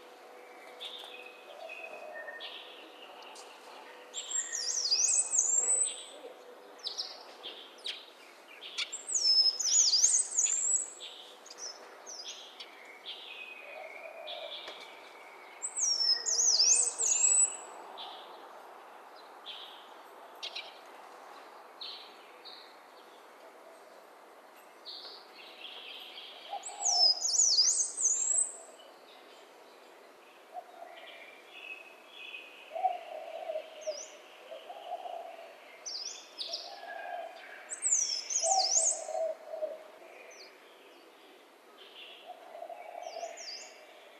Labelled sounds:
Yellow-browed Warbler (Phylloscopus inornatus)